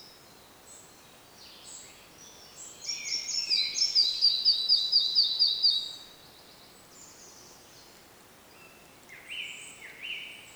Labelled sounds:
Red-breasted Flycatcher (Ficedula parva)
- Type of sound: song
- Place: Szokolya, Vác District, Pest County, Hungary
- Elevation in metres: 700
- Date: 2011-06-13 10:00